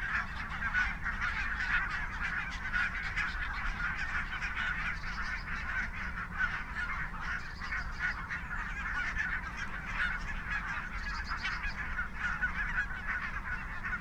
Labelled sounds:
Barnacle Goose (Branta leucopsis)